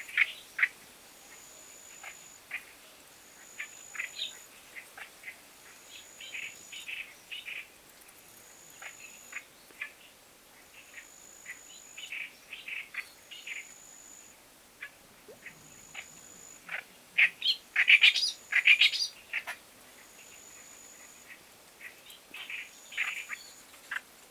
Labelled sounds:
Clamorous Reed Warbler (Acrocephalus stentoreus)
- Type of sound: song